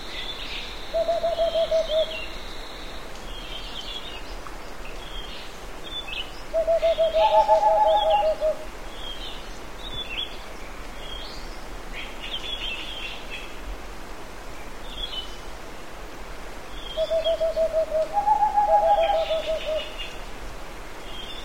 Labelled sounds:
White-throated Screech Owl (Megascops albogularis)